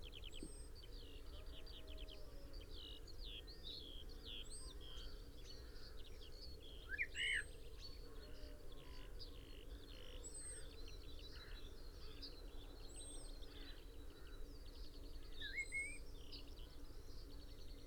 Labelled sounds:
Common Blackbird (Turdus merula)
- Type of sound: song